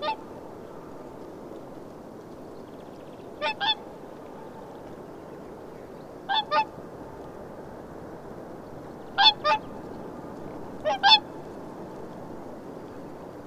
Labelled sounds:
Whooper Swan (Cygnus cygnus)